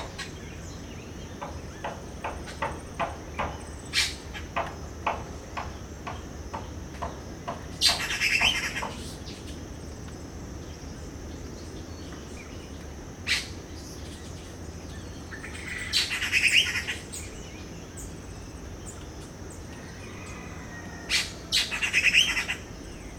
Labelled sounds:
Black-headed Saltator (Saltator atriceps)
- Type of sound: call, song
- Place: Arenal Observatory Lodge, Fortuna, Costa Rica
- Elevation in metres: 260
- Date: 2017-01-14 06:30